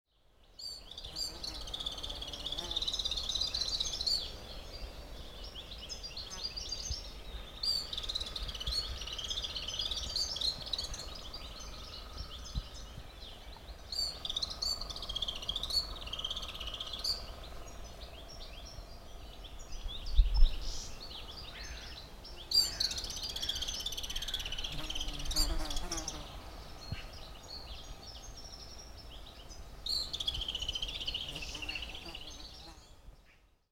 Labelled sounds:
Eurasian Blackcap (Sylvia atricapilla)
- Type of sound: song
- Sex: male
- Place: Otranto, Provincia di Lecce, Puglia, Italy
- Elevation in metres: 0
- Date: 2015-06-13 09:30
- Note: Very anomalous song! Territorial male